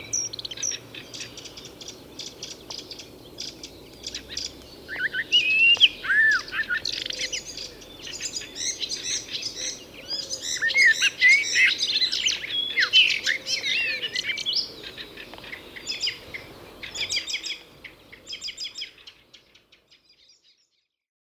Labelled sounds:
Common Blackbird (Turdus merula)